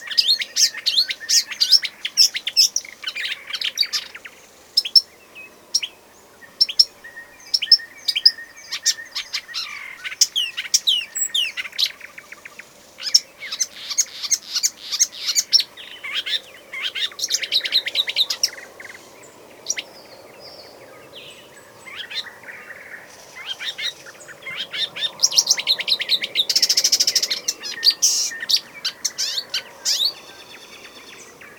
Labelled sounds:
Marsh Warbler (Acrocephalus palustris)
- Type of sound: song